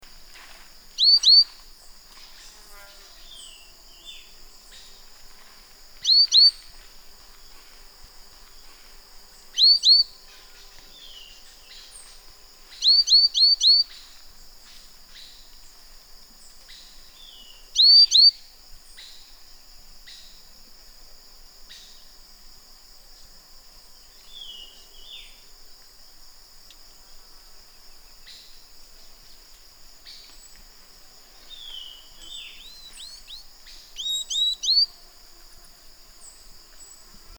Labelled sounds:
Plumbeous Euphonia (Euphonia plumbea)
- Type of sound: call
- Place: Mitu, Vaupes, Colombia
- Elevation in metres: 190
- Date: 2011-06-12 06:50
- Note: calls from a male bird